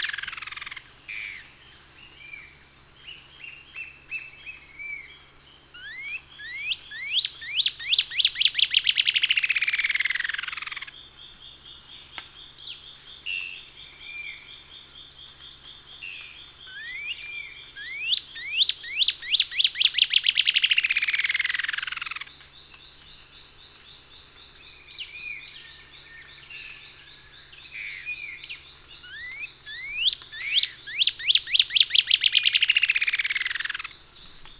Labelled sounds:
Cinereous Antshrike (Thamnomanes caesius)
- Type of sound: song